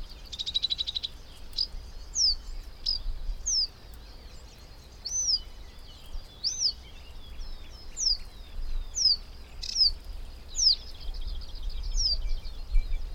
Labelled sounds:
Sedge Warbler (Acrocephalus schoenobaenus)
- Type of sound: song